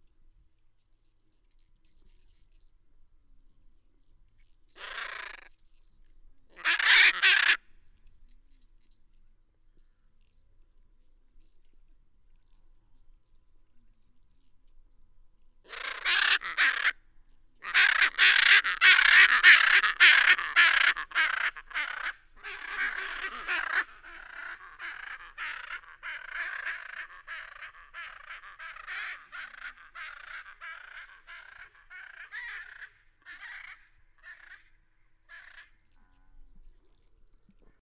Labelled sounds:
Hyacinth Macaw (Anodorhynchus hyacinthinus)
- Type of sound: call